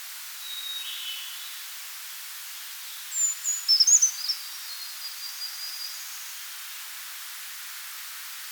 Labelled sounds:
Brown Creeper (Certhia americana)
- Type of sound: song
- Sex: male
- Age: adult
- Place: Bear Springs, Wasco County, Oregon, United States
- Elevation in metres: 950
- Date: 2020-06-11 12:27